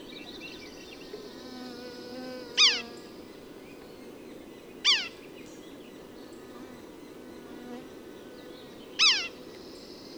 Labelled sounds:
Red-naped Sapsucker (Sphyrapicus nuchalis)
- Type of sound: call